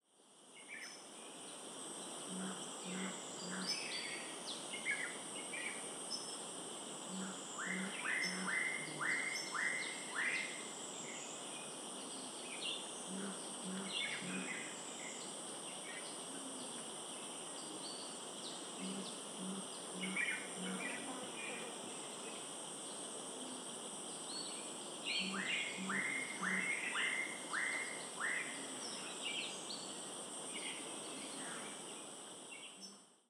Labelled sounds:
Andaman Crake (Rallina canningi)
- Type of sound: song
- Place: Manipur Parvat National Park (aka Mt Harriet) - along road to summit, India
- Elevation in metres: 360
- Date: 2022-12-13 08:00